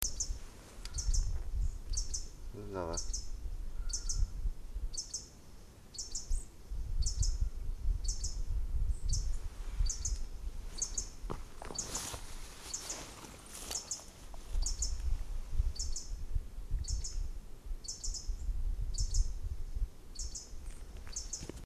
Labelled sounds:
Lesser Violetear (Colibri cyanotus)
- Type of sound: song
- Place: RNA El Dorado, Sierra de Santa Marta, Magdalena, Colombia
- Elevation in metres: 1800